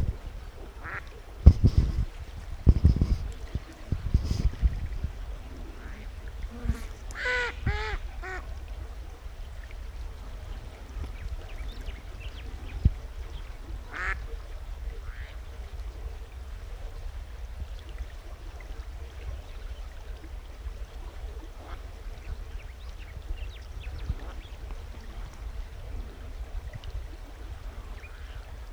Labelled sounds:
Yellow-billed Duck (Anas undulata)
- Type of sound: call
- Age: adult
- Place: Kaalspruit, near De Brug, Bloemfonteinty, Free State, South Africa
- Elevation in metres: 1300
- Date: 2024-04-20 09:30